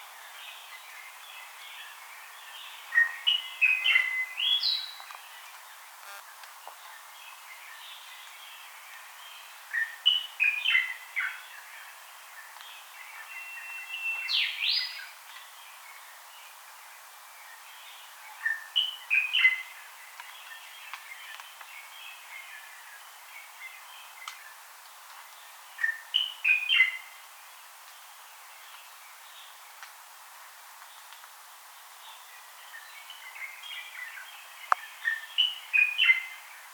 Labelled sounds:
Light-vented Bulbul (Pycnonotus sinensis)
- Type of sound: song
- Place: 東引介壽堂, Taiwan
- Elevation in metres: 60
- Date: 2022-04-22 05:30